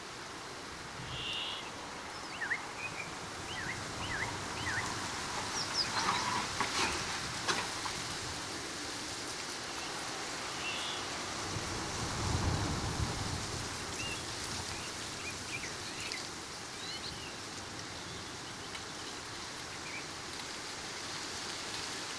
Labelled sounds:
Song Thrush (Turdus philomelos)
- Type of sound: Song
- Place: Sotkajaervi lintutorni, Hetta, Finland
- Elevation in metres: 350
- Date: 2012-06-29 07:45